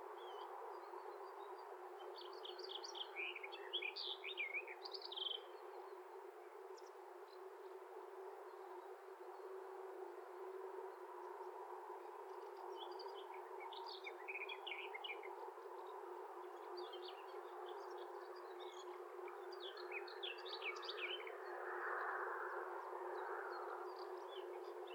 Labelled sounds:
Garden Warbler (Sylvia borin)
- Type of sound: subsong